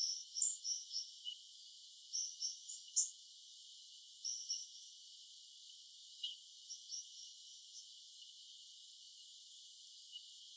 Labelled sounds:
Hawfinch (Coccothraustes coccothraustes)